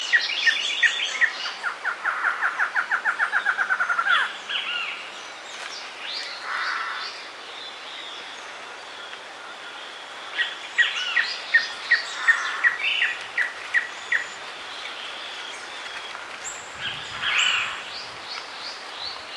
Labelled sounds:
Barred Antshrike (Thamnophilus doliatus)
- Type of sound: song
- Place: Matoury, La Levée, French Guiana
- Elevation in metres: 10
- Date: 2018-11-16 09:00